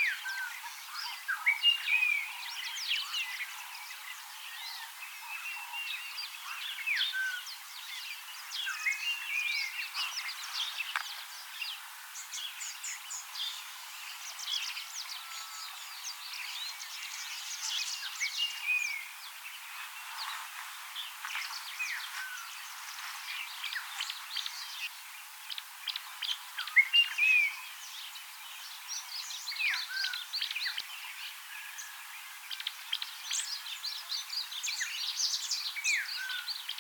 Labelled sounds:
Black-crowned Tchagra (Tchagra senegalus)
- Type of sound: song